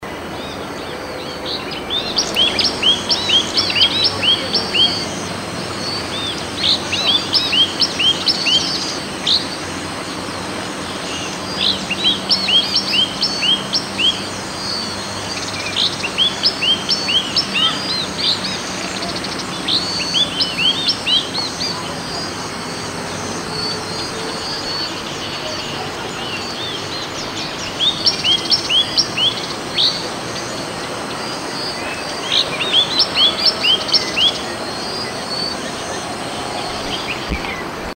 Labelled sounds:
Red-faced Cisticola (Cisticola erythrops)
- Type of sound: call, song
- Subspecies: erythrops
- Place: Cameroon Hotel Mondial, Bamenda, Cameroon
- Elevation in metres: 1300
- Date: 2012-04-03